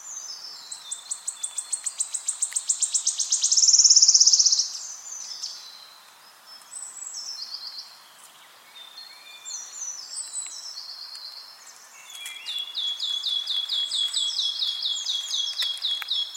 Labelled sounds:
Wood Warbler (Phylloscopus sibilatrix)